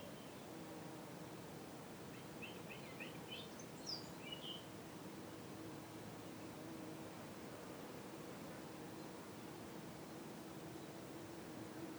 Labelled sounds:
Eurasian Blackcap (Sylvia atricapilla)